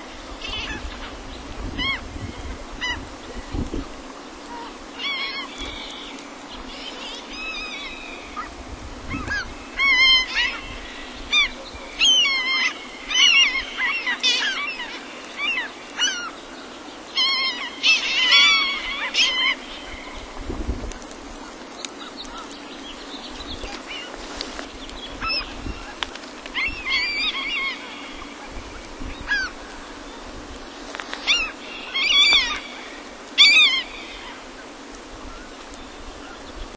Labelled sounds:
Short-billed Gull (Larus brachyrhynchus)
- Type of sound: call